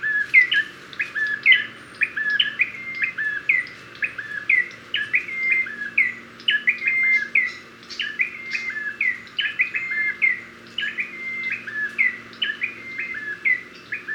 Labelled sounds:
Rufous-tailed Tailorbird (Orthotomus sericeus)
- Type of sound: song